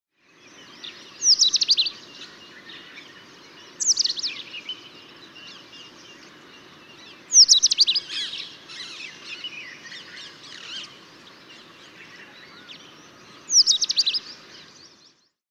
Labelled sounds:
Indian Robin (Copsychus fulicatus)
- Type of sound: song
- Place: Rishikesh canal road, India
- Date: 2019-04-20 07:00